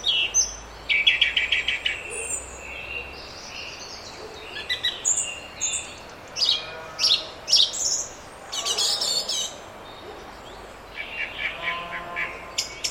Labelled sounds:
Song Thrush (Turdus philomelos)
- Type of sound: song